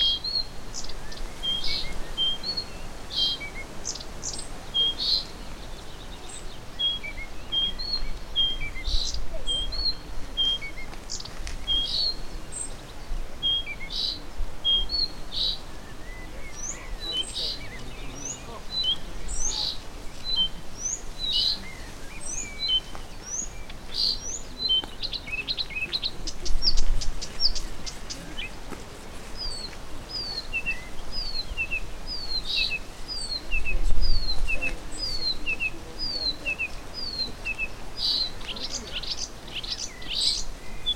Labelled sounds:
Blyth's Reed Warbler (Acrocephalus dumetorum)
- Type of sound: song